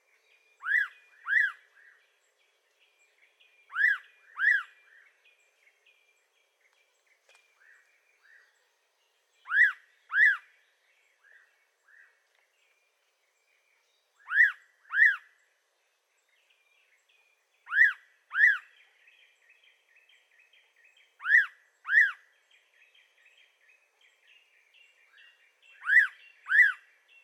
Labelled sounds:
Hooded Pitta (Pitta sordida)
- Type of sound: call
- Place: Zigzag Road, Palawan, MIMAROPA, Philippines
- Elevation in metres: 30
- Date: 2016-05-10 07:30